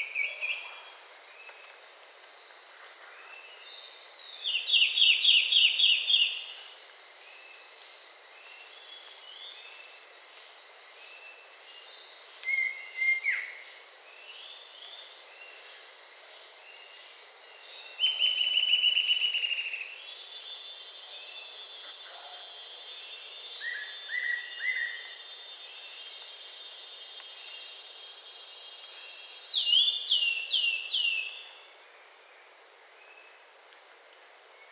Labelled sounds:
Lawrence's Thrush (Turdus lawrencii)
- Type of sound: song